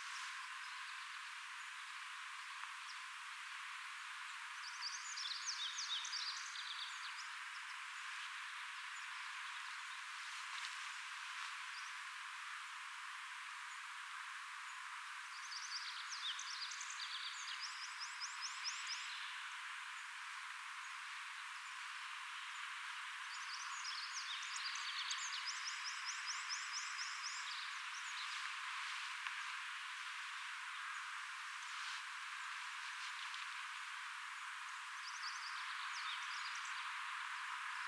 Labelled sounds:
Olive-backed Pipit (Anthus hodgsoni)
- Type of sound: call